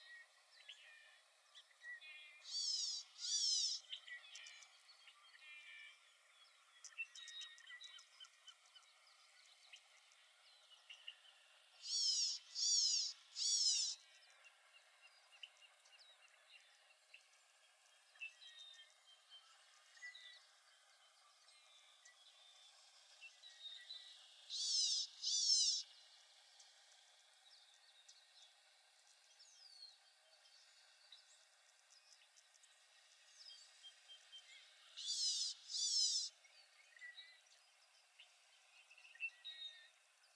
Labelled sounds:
California Gnatcatcher (Polioptila californica)
- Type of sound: call